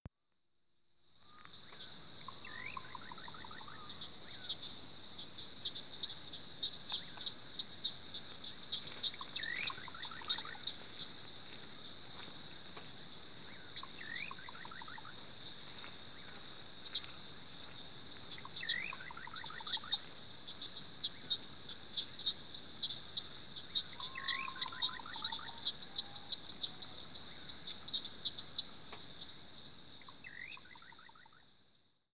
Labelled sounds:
Little Nightjar (Setopagis parvula)
- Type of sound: song
- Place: Candelaria, Misiónes, Argentina
- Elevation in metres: 90
- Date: 2016-11-11 21:30
- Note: Individuo registrado en un ambiente de transición entre pastizales y arbustales de escasa altura aledaños a una zona de plantaciones de pinos